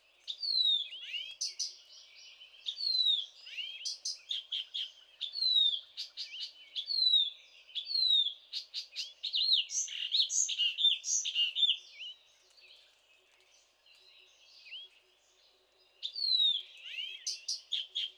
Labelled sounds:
Blyth's Reed Warbler (Acrocephalus dumetorum)
- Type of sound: song